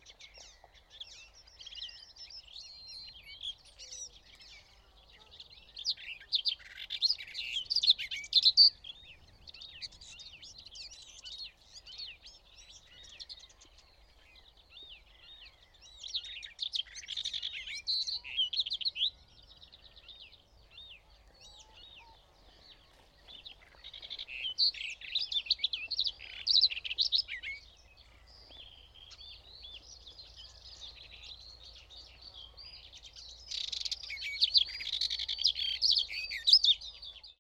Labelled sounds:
Barred Warbler (Curruca nisoria)
- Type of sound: song